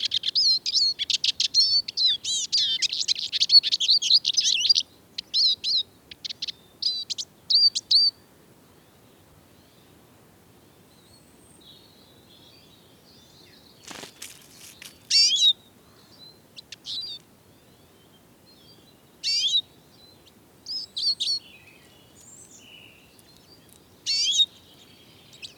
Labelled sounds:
Eurasian Siskin (Spinus spinus)